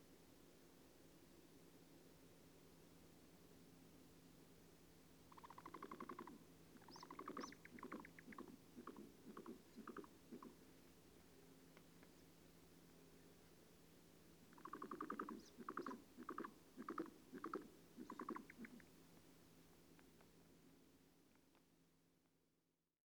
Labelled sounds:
Great Grey Owl (Strix nebulosa)
- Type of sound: call